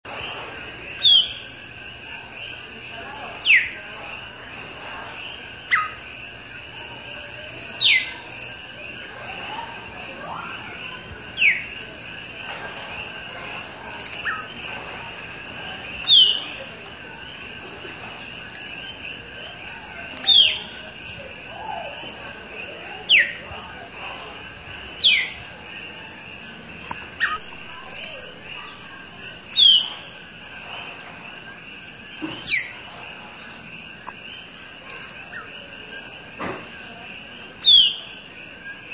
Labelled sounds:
Pearly-eyed Thrasher (Margarops fuscatus)
- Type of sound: call
- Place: Road to Cabo Rojo, Puerto Rico
- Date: 2002-01-14